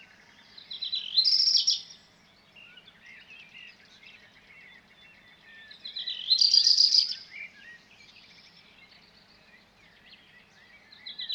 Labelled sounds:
Black Redstart (Phoenicurus ochruros)
- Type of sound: song